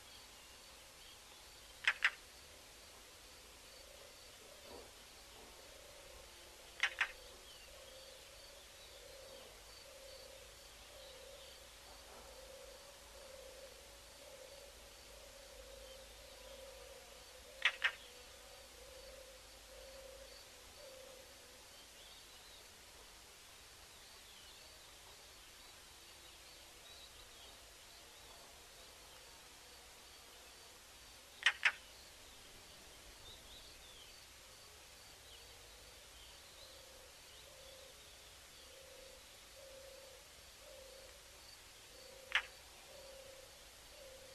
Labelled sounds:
European Roller (Coracias garrulus)